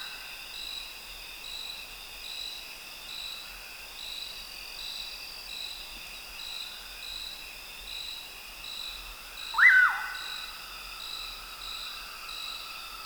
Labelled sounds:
Pauraque (Nyctidromus albicollis)
- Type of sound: song